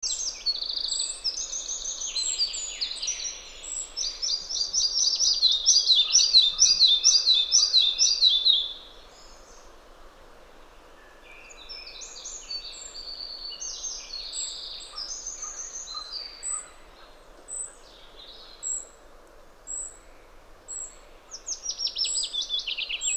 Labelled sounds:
Red-breasted Flycatcher (Ficedula parva)
- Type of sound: song
- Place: Kirkkonummi, Helsinki, Uusimaa, Finland
- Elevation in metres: 0
- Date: 2017-05-27 06:00
- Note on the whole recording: 2 cy male